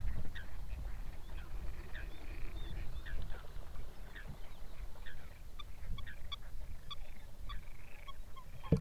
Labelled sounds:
Eurasian Coot (Fulica atra)
- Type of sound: call
- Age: adult
- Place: Barragem dos Fartos, Portugal
- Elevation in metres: 160
- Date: 2023-03-18 10:49